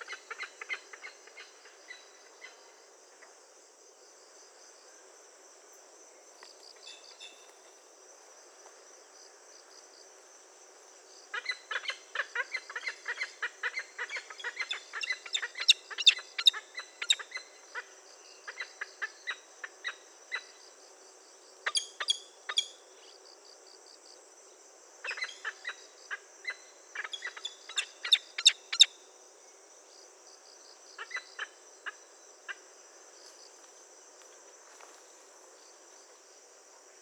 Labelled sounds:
Peregrine Falcon (Falco peregrinus)
- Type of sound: call